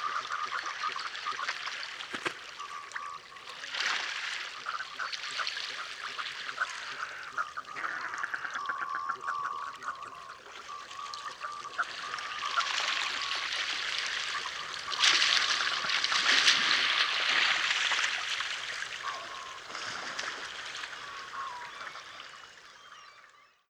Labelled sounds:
Common Merganser (Mergus merganser)